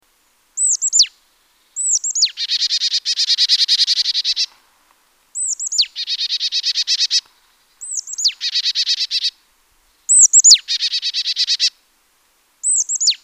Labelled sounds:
Marsh Tit (Poecile palustris)
- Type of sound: alarm call
- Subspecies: palustris
- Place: Belsk Duży (near Mała Wieś), Grójec County, Masovian Voivodeship, Poland
- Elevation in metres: 190
- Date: 2013-02-21 15:30
- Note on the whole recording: on the end going to night hole